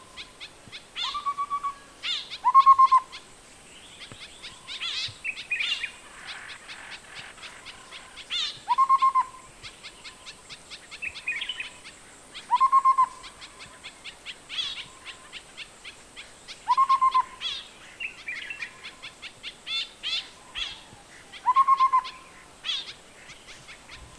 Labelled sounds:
White-browed Scimitar Babbler (Pomatorhinus schisticeps)